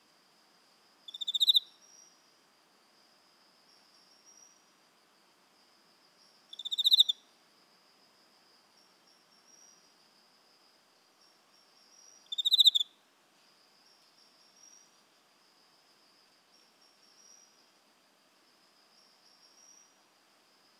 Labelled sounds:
Teleogryllus emma
- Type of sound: calling song